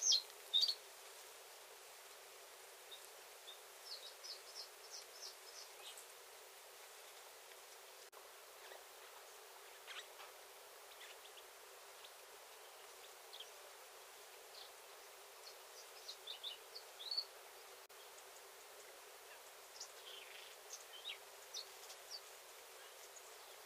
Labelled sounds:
Bluethroat (Luscinia svecica)
- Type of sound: subsong